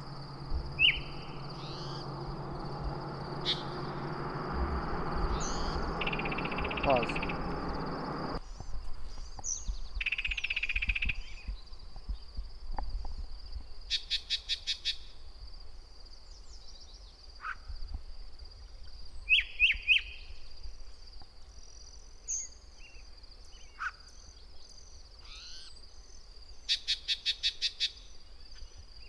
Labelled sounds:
Yellow-breasted Chat (Icteria virens)
- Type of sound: song